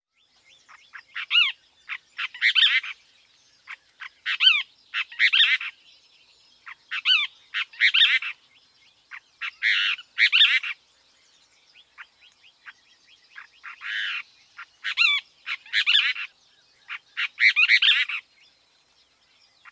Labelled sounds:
Cassin's Kingbird (Tyrannus vociferans)
- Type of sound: dawn song
- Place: Proctor Valley Rd, San Diego County, California, United States
- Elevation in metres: 170
- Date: 2023-05-23 05:11